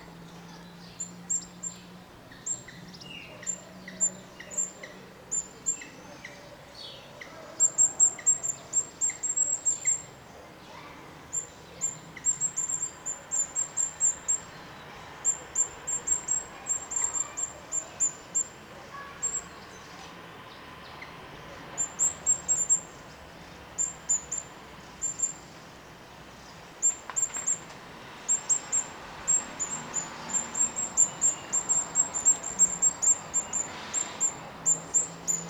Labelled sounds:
Common Firecrest (Regulus ignicapilla)
- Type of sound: call